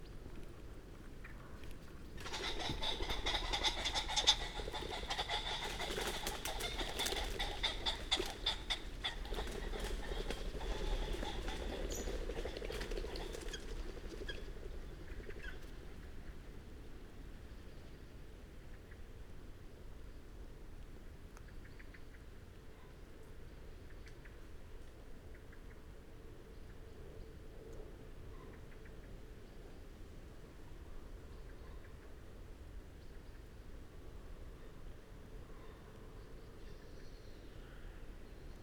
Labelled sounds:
Common Pheasant (Phasianus colchicus)
- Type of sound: call
- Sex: female, male
- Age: adult
- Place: Ryedale District (near West Lutton), North Yorkshire, England, United Kingdom
- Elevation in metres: 100
- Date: 2020-11-19 06:56